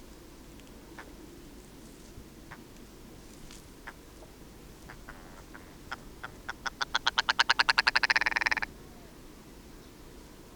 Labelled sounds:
Willow Ptarmigan (Lagopus lagopus)